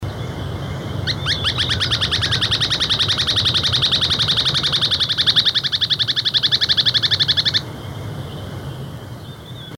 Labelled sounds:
Azara's Spinetail (Synallaxis azarae)
- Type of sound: excited trill
- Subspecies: media
- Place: Pichincha: Tandayapa ridge 3 km SSW Tandayapa, Ecuador
- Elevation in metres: 2250
- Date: 1997-12-05 18:25